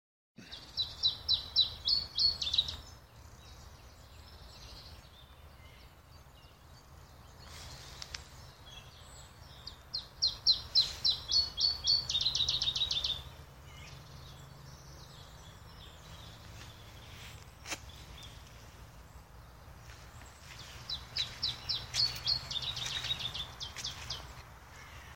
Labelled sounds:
Iberian Chiffchaff (Phylloscopus ibericus)
- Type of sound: song
- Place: Donnington Wood, Telford and Wrekin, England, United Kingdom
- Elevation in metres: 110
- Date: 2016-04-12 07:00
- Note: The bird was doing a circuit. First it started singing in the wood, then it appeared low down into a hawthorn bush still singing, and then made it's way to the top of the bush, before finally flying to the top of a birch tree and singing away for about 3 minutes. Then it flew back into the wood and went silent for 10 minutes before repeating